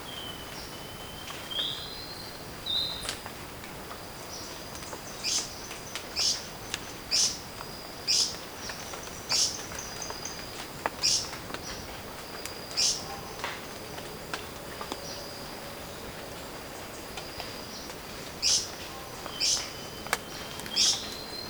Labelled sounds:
White-whiskered Hermit (Phaethornis yaruqui)
- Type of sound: song